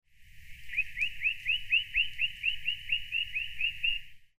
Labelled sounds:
Lineated Woodpecker (Dryocopus lineatus)
- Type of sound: song
- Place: Parque Deininger, La Libertad, El Salvador
- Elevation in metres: 130
- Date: 2012-12-15